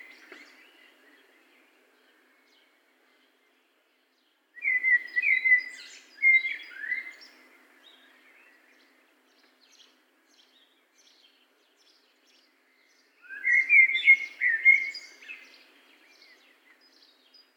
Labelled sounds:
Common Blackbird (Turdus merula)